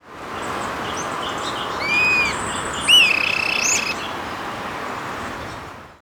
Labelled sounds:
Dusky-capped Flycatcher (Myiarchus tuberculifer)
- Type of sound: call
- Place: Arcata, Humboldt County, California, United States
- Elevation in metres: 10
- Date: 2024-01-28 07:55
- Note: Short call series from a continuing Dusky-capped Flycatcher, a local rarity, wintering in riparian along the Mad River. Playback used to entice the bird to call, but most of its calls were given during playback, so this was the only call series captured